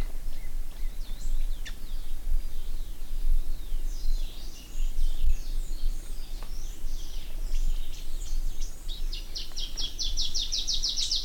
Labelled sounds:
Black-crested Warbler (Myiothlypis nigrocristata)